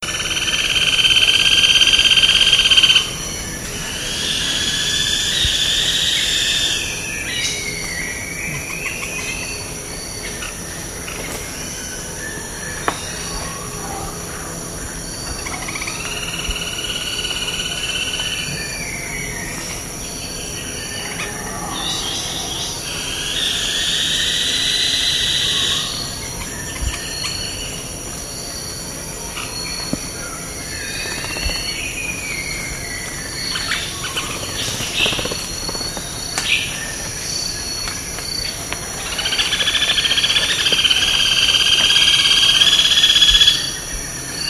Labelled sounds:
Buff-necked Woodpecker (Meiglyptes tukki)
- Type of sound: flight call, song
- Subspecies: tukki
- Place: Taman Negara, Pahang, Malaysia
- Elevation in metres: 100
- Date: 2017-09-02 09:00